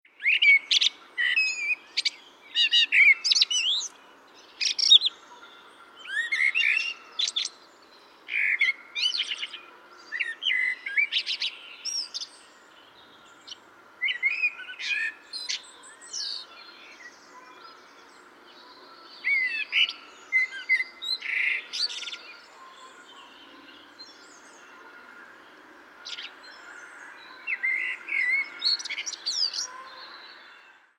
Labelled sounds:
Common Blackbird (Turdus merula)
- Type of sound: song
- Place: Geel, Antwerpen, Vlaanderen, Belgium
- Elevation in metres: 20
- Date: 2021-02-28 19:55